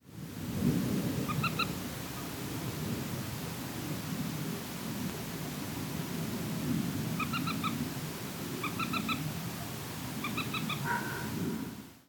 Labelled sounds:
Little Owl (Athene noctua)
- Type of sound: call
- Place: Acquapendente, Province of Viterbo, Lazio, Italy
- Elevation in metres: 400
- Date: 2024-03-06 21:30